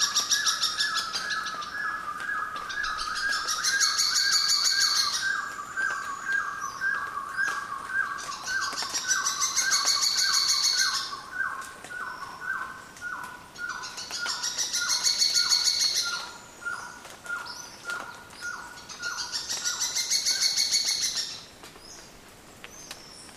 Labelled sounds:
Uniform Treehunter (Thripadectes ignobilis)
- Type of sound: song